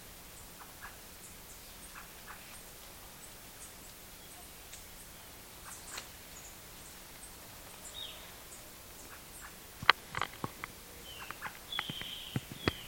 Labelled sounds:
Buff-tailed Coronet (Boissonneaua flavescens)
- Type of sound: call